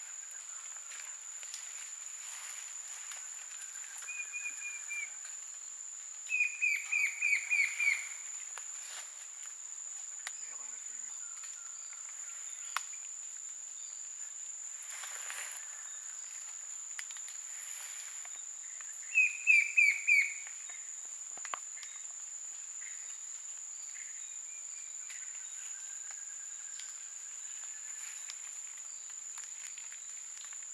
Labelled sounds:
Fringe-backed Fire-eye (Pyriglena atra)
- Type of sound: song
- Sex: female, male
- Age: adult
- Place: Catu, Bahia, Brazil
- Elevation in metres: 100
- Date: 2022-03-24 07:30
- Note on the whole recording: Calls from male and female pair in remnant forest. About 15 meters away in dense forest